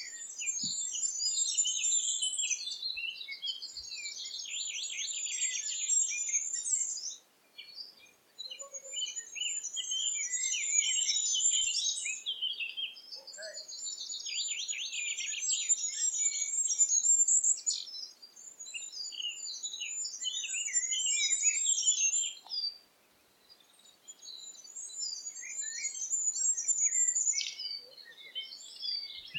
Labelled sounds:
Goldcrest (Regulus regulus)
- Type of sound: song